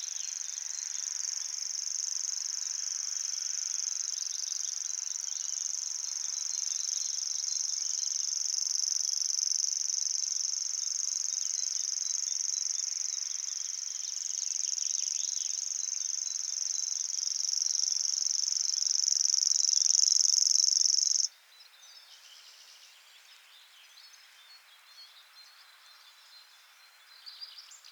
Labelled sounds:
Common Grasshopper Warbler (Locustella naevia)
- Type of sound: song